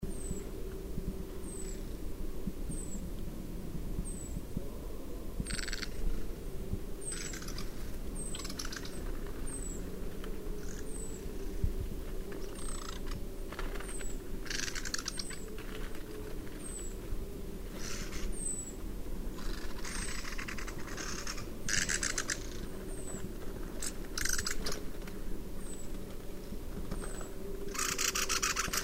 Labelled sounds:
Mistle Thrush (Turdus viscivorus)
- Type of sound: call
- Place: Stawy w Sosnowicy, Polska, Poland
- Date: 2010-12-12 14:00
- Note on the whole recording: call fighting for mistletoe berries reserves on pines, at least 80 birds, all kind of voices include whistling on the beginning, and other in background are Mistle Thrush